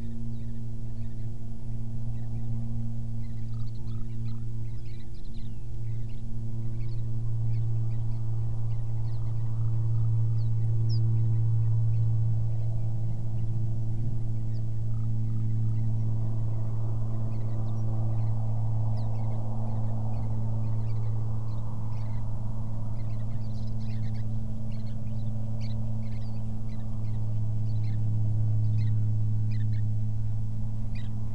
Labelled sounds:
Chestnut-collared Longspur (Calcarius ornatus)
- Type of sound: flight call